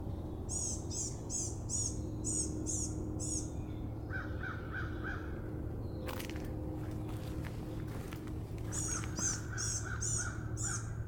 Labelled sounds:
Blue-grey Gnatcatcher (Polioptila caerulea)
- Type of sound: call
- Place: South end of Lakeview Rd, Bloomington, Hennepin County, Minnesota, United States
- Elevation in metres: 260
- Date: 2020-07-01 06:00